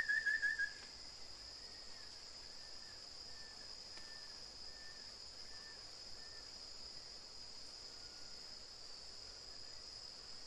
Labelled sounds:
Rufous-fronted Antthrush (Formicarius rufifrons)
- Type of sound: song